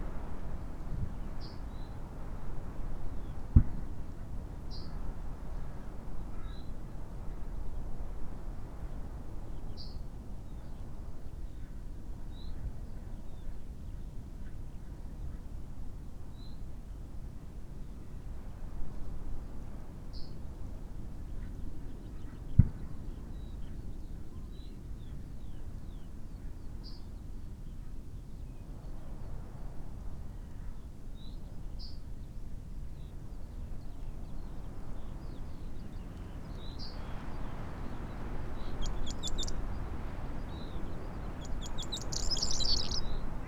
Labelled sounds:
Corn Bunting (Emberiza calandra)